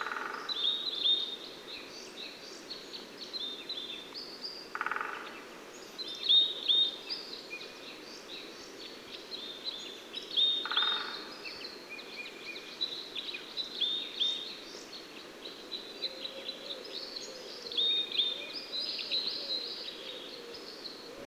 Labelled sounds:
Red Crossbill (Loxia curvirostra)
- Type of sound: song